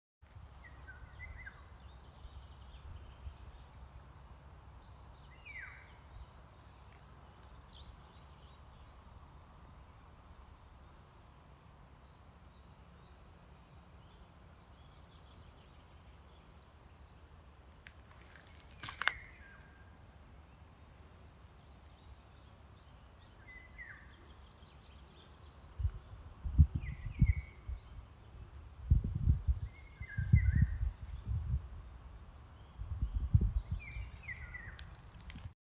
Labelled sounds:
Eurasian Golden Oriole (Oriolus oriolus)
- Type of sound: song
- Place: Ekolsunds slott, Sweden
- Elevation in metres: 10
- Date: 2021-05-29 11:46